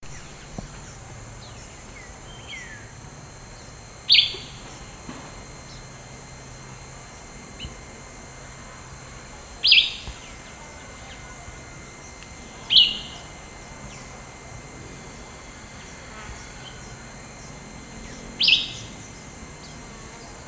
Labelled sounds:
Yellow-green Vireo (Vireo flavoviridis)
- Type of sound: song
- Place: Heredia, Costa Rica
- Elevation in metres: 1200
- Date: 2016-09-01 08:00